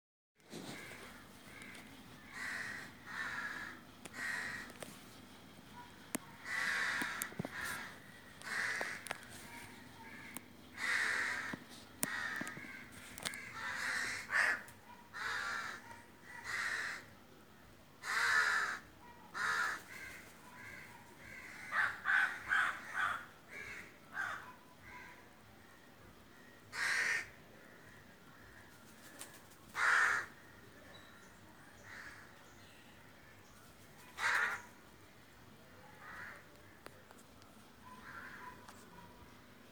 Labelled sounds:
Indian Jungle Crow (Corvus culminatus)
- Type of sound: begging call
- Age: juvenile
- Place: Thiruvananthapuram, Thiruvananthapuram, Kerala, India
- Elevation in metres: 40
- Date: 2020-04-02 08:30
- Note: The young crows mouth was reddish